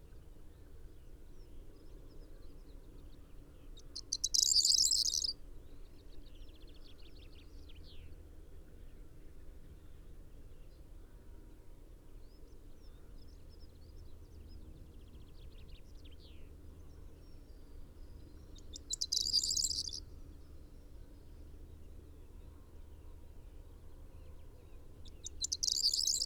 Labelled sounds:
Corn Bunting (Emberiza calandra)
- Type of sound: song